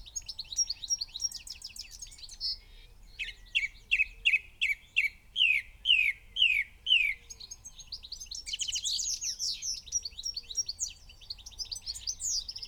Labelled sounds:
Song Thrush (Turdus philomelos)
- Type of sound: song